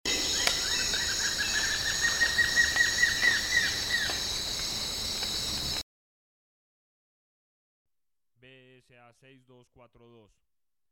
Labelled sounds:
Greyish Mourner (Rhytipterna simplex)
- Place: PNN Chiribiquete, cunaré- Amú, Colombia
- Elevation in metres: 350
- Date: 2001-01-02